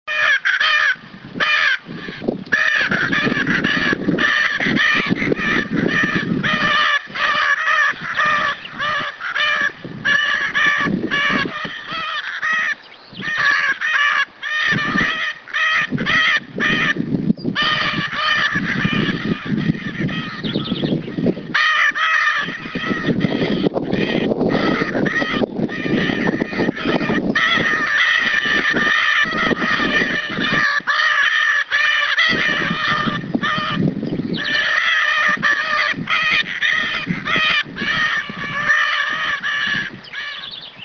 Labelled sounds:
Lear's Macaw (Anodorhynchus leari)
- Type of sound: call, song
- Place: Fazenda Serra Branca, Jeremoabo, Bahia., Brazil
- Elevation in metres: 327
- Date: 2009-07-15 15:25
- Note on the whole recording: Flock with 8 individuals. Strong wind